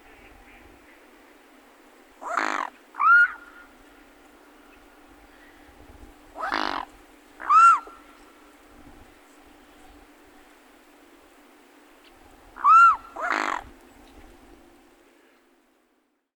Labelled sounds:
Mute Swan (Cygnus olor)
- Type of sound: call